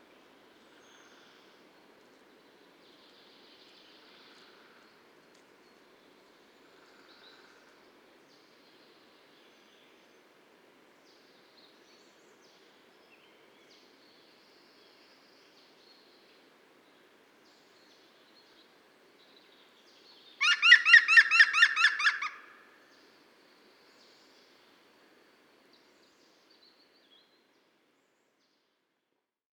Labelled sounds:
European Green Woodpecker (Picus viridis)
- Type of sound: song